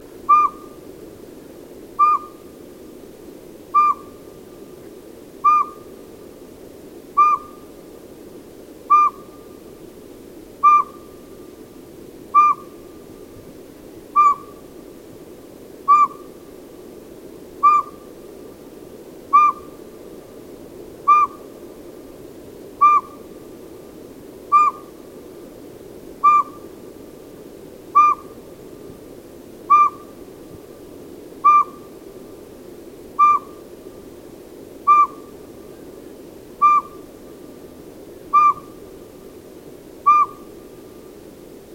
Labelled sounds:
Northern Pygmy Owl (Glaucidium californicum)
- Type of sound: call
- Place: Charlton Flat, Angeles National Forest, Los Angeles County, California, United States
- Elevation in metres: 1600
- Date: 2016-03-17 23:53